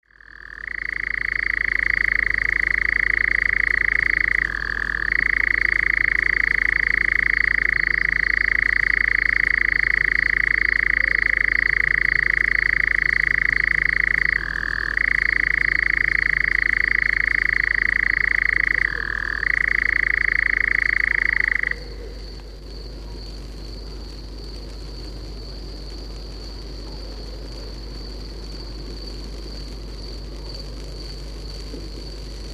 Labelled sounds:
European Nightjar (Caprimulgus europaeus)
- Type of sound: song
- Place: Viernheimer Heide, Germany
- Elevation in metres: 98
- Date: 2010-06-05 22:45
- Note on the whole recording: In that year the nightjars of the area had the unnerving habit to breed (and sing) almost exclusively underneath power lines one of which can be heard making that electrical buzzing noise in the background